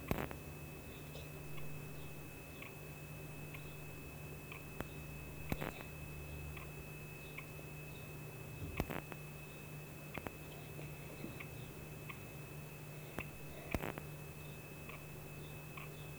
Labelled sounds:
Poecilimon inflatus